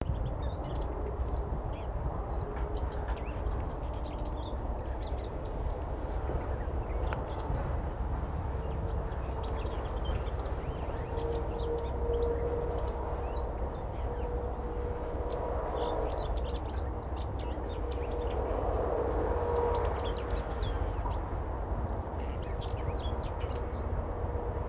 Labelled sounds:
Marsh Warbler (Acrocephalus palustris)
- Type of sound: song
- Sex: male
- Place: Davydiv, Pustomytivs'kyi district, L'vivs'ka oblast, Ukraine
- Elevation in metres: 320
- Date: 2021-05-22 13:00